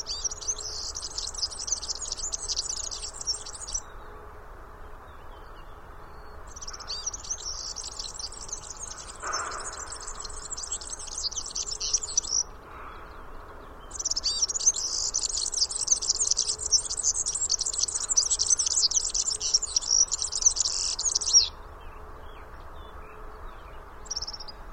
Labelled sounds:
European Serin (Serinus serinus)
- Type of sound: song